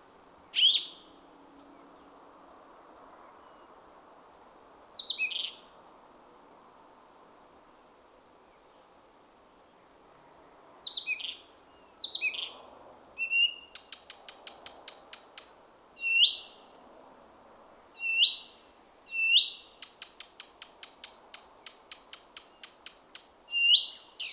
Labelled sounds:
Blyth's Reed Warbler (Acrocephalus dumetorum)